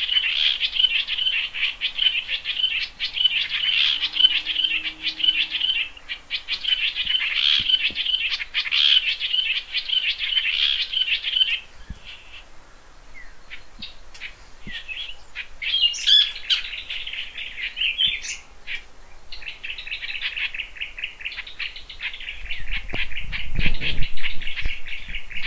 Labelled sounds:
Cape Batis (Batis capensis)